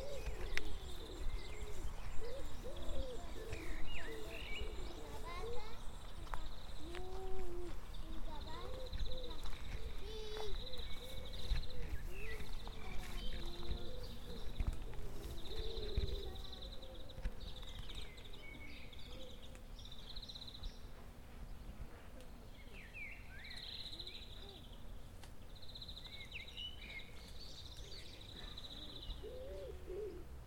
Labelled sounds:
European Greenfinch (Chloris chloris)
- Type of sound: song